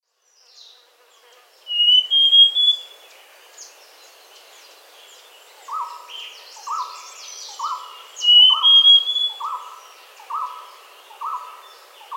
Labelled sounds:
Large Niltava (Niltava grandis)
- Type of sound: song
- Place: Mount Victoria, Myanmar
- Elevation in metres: 2300
- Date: 2013-04-16 15:30
- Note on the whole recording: Middle-story of closed alpine forest. Mile 3-5 Natmataung NP